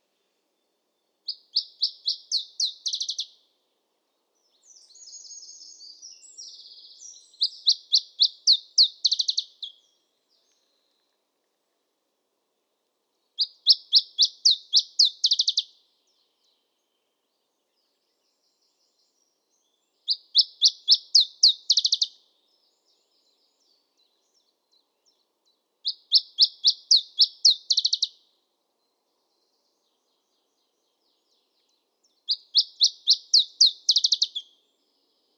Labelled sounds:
Iberian Chiffchaff (Phylloscopus ibericus)
- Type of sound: song
- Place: Fontainebleau, Seine-et-Marne, Île-de-France, France
- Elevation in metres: 130
- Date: 2020-05-12 06:00